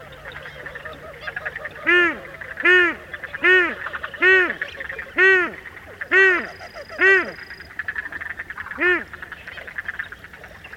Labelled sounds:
Australian Shelduck (Tadorna tadornoides)
- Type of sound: call
- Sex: female
- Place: Lake Cargelligo, New South Wales, Australia
- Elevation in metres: 170
- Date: 2013-09-26 18:30